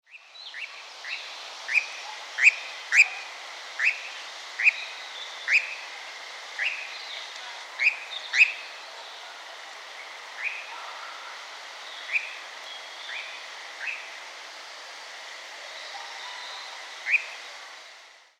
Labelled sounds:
European Nightjar (Caprimulgus europaeus)
- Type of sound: flight call
- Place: Punta dos Espiños, Carreirón, Arousa, Galicia, Spain
- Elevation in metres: 0
- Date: 2022-05-27 22:30